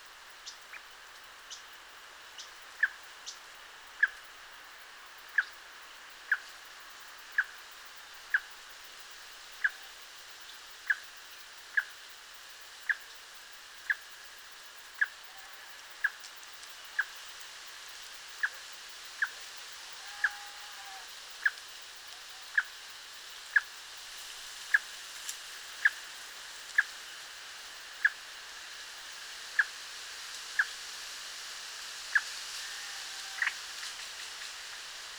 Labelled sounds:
Citreoline Trogon (Trogon citreolus)
- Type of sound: call